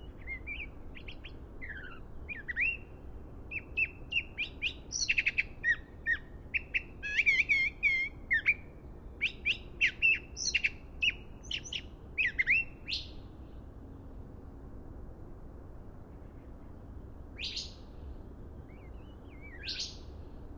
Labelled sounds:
Curve-billed Thrasher (Toxostoma curvirostre)